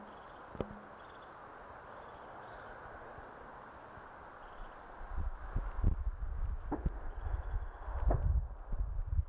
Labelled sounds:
European Crested Tit (Lophophanes cristatus)
- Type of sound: call
- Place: St. Hjøllund Plantage, Denmark
- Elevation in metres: 90
- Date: 2016-12-28 12:30